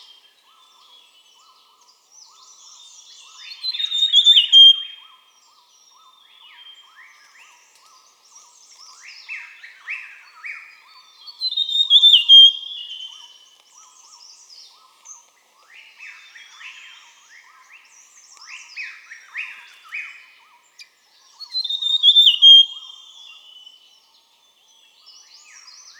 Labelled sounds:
Rufous Sibia (Heterophasia capistrata)